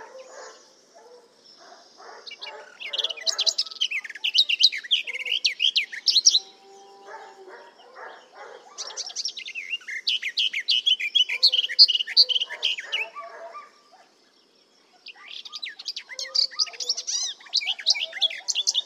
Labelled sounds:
Garden Warbler (Sylvia borin)
- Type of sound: song